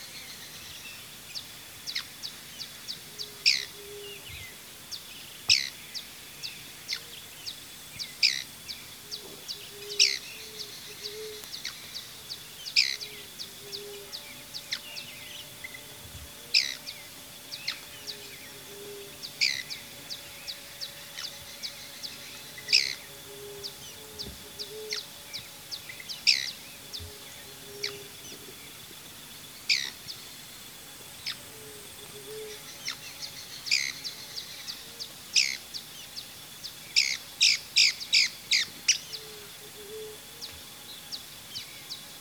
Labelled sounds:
Sclater's Tyrannulet (Phyllomyias sclateri)
- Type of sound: dawn song